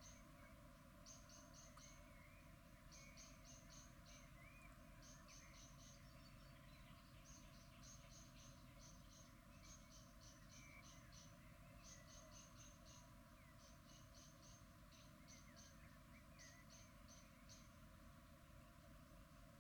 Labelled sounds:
Common Blackbird (Turdus merula)